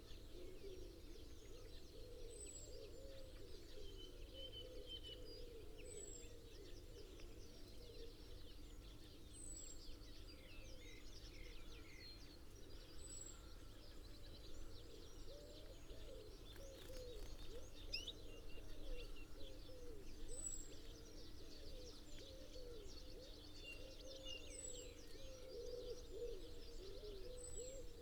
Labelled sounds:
Common Chiffchaff (Phylloscopus collybita)
- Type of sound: call